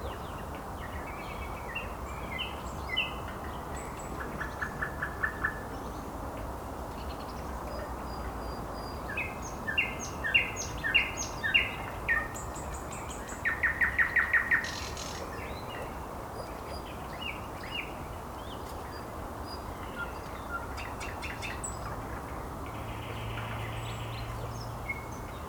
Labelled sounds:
Thrush Nightingale (Luscinia luscinia)
- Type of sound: song